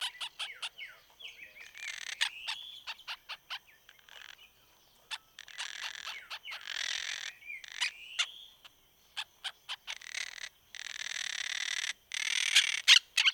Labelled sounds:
Monk Parakeet (Myiopsitta monachus)
- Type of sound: call